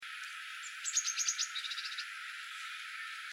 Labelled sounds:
Japanese Tit (Parus minor)
- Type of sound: song
- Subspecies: commixtus
- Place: Xiaogang Park, Guangzhou Shi, Guangdong Sheng, China
- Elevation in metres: 20
- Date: 2014-08-14 08:00